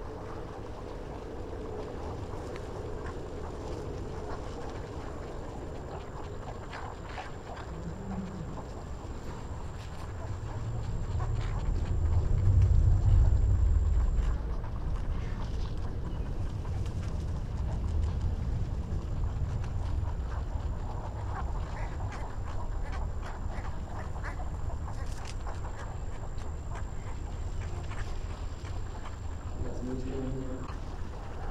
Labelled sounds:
Western Cattle Egret (Bubulcus ibis)
- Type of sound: call